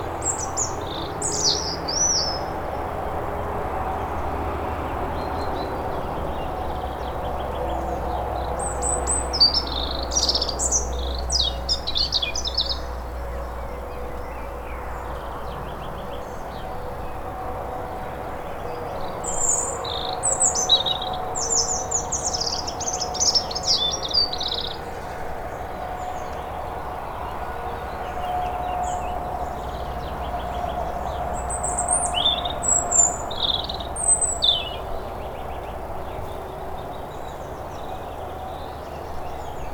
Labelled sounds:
European Robin (Erithacus rubecula)
- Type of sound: song